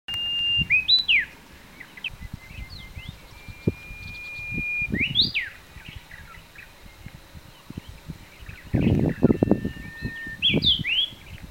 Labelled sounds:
Brown-flanked Bush Warbler (Horornis fortipes)
- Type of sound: song
- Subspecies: robustipes
- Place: Sanzhi District, New Taipei City, Taiwan
- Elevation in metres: 900
- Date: 2015-06-15 05:30
- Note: It hide in the dense fargesia (a kind of small bamboo)